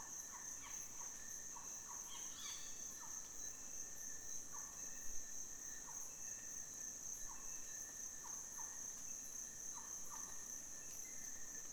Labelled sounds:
Red-billed Dwarf Hornbill (Lophoceros camurus)
- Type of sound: subsong